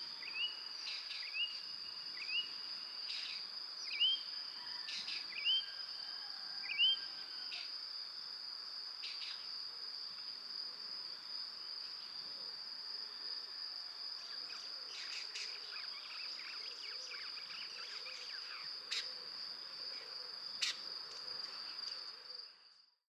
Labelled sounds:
Mocking Cliff Chat (Thamnolaea cinnamomeiventris)
- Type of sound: call